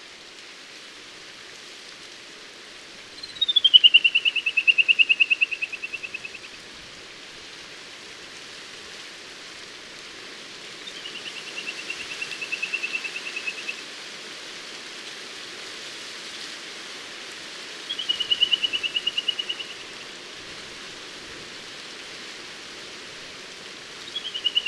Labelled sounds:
Point-tailed Palmcreeper (Berlepschia rikeri)
- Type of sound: song